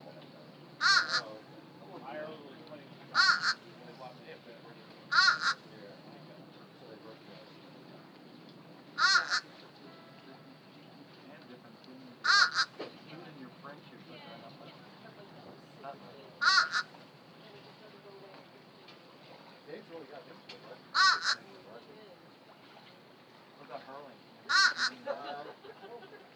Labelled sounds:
Fish Crow (Corvus ossifragus)
- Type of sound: call
- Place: Anna Maria Island Pier, Manatee County, Florida, United States
- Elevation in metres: 0
- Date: 2017-02-05 10:00
- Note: perched (people talking)